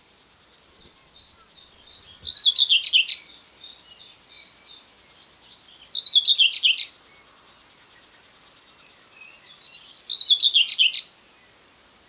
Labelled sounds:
River Warbler (Locustella fluviatilis)
- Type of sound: song